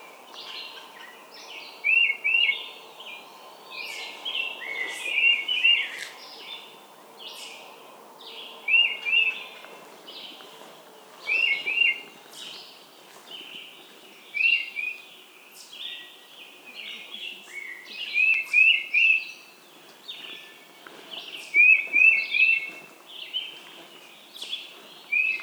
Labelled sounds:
Tufted Titmouse (Baeolophus bicolor)
- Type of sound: song